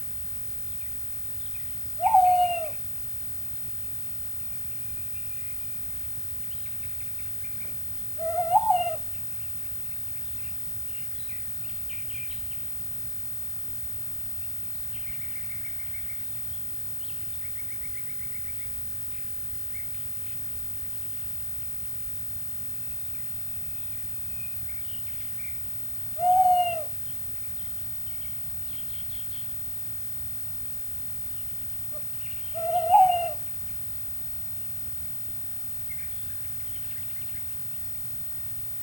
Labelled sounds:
Tawny Owl (Strix aluco)
- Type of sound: song
- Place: Pallars Jussà (near Pessonada), Lleida, Catalunya, Spain
- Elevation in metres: 950
- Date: 2019-05-22 01:30